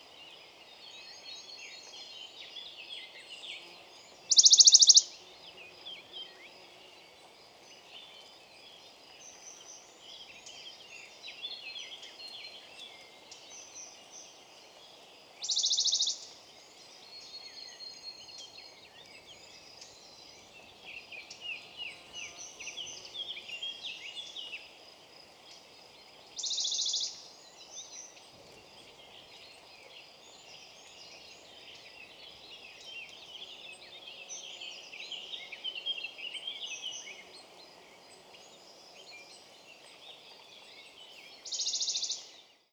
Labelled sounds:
Western Bonelli's Warbler (Phylloscopus bonelli)
- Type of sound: song